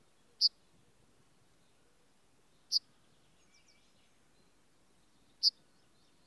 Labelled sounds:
Yellowhammer (Emberiza citrinella)
- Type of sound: call
- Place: Rudö, Västerås, Sweden
- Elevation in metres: 10
- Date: 2015-05-03 06:48
- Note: In a tree close to a field